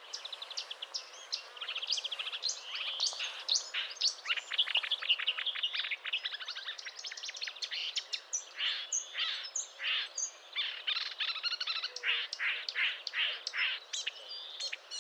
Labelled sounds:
Marsh Warbler (Acrocephalus palustris)
- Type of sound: song